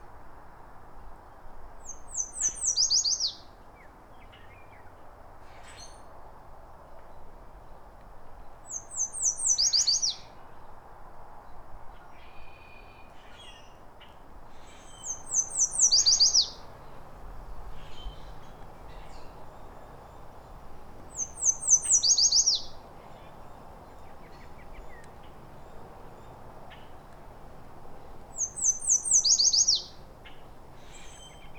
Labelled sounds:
American Yellow Warbler (Setophaga aestiva)
- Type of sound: song
- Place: Pine Ridge Natural Area, Fort Collins, Larimer Cty., Colorado, United States
- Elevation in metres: 1583
- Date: 2012-05-06 08:45